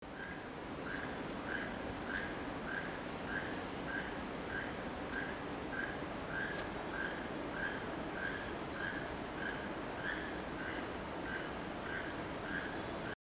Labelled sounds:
Keel-billed Toucan (Ramphastos sulfuratus)
- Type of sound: Song
- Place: Parque Nacional Sierra de Agalta, Honduras
- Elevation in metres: 1320
- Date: 2012-05-19